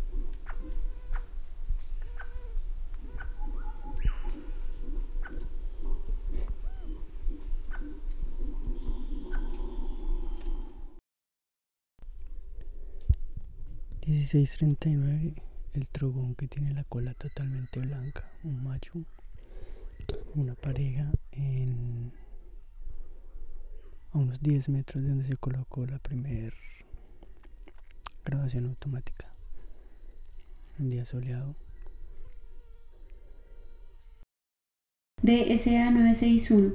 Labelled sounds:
White-tailed Trogon (Trogon chionurus)
- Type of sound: song